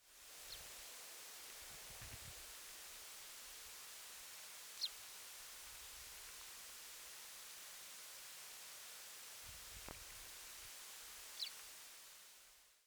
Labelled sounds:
Tawny Pipit (Anthus campestris)
- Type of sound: flight call
- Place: Trizac, Cantal, Auvergne-Rhône-Alpes, France
- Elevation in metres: 1300
- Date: 2017-09-16 11:00
- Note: Migration. High-pass filtered (1000Hz, 12dB)